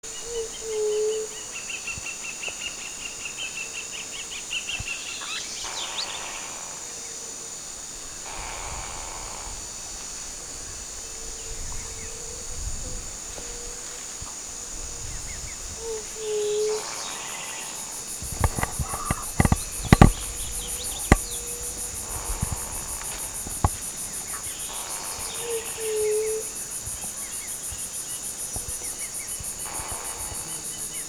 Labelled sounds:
White-tipped Dove (Leptotila verreauxi)
- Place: Poço Preto trail, Iguaçu NP, Parana state, Brazil
- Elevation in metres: 220
- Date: 2021-11-04 11:07